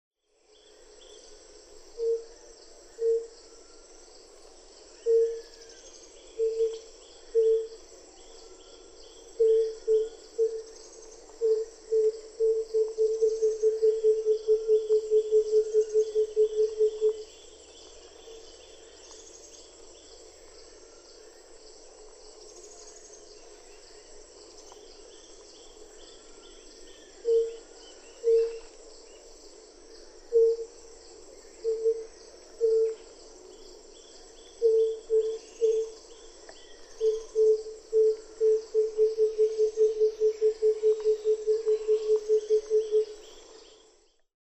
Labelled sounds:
Tambourine Dove (Turtur tympanistria)